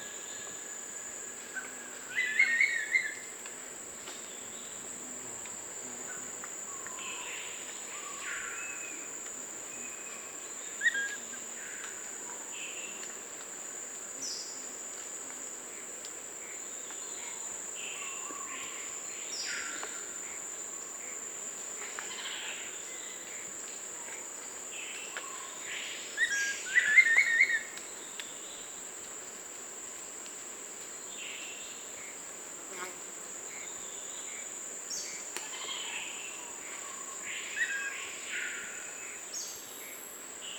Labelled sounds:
Bright-rumped Attila (Attila spadiceus)
- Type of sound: two different calls